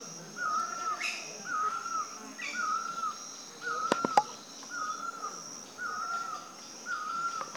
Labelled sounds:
Great Barbet (Psilopogon virens)
- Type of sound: call
- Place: near Kalau (FL), Myanmar
- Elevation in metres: 1400
- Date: 2013-08-03 12:30